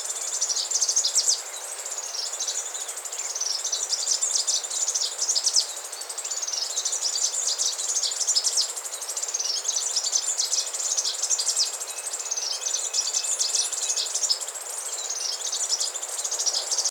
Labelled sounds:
Citrine Warbler (Myiothlypis luteoviridis)